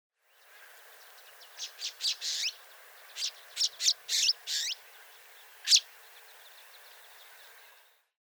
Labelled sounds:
Violet-green Swallow (Tachycineta thalassina)
- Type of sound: flight call
- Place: Mono Lake, south end, California, United States
- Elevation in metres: 2000
- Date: 2013-05-15 12:11
- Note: flying around a natural mineral formation (tufa) where they nest, by the lake